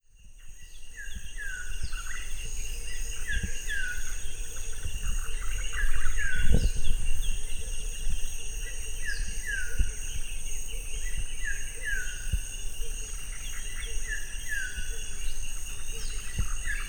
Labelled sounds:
Olive Long-tailed Cuckoo (Cercococcyx olivinus)
- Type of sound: song
- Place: New Eddubiase Forest South entrance, Ghana
- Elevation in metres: 180
- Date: 2023-08-13 09:00